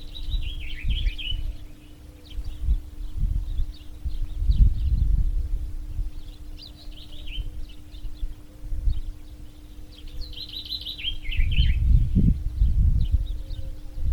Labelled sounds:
White-crowned Wheatear (Oenanthe leucopyga)
- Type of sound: song